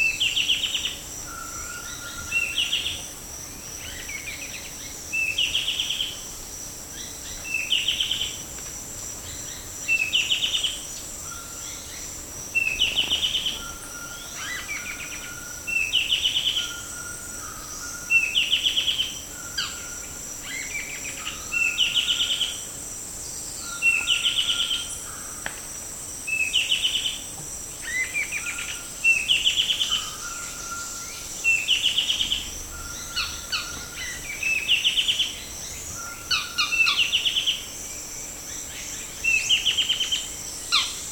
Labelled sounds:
White-flanked Antwren (Myrmotherula axillaris)
- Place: PNN Chiribiquete, cunaré- Amú, Colombia
- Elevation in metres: 350
- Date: 2001-01-02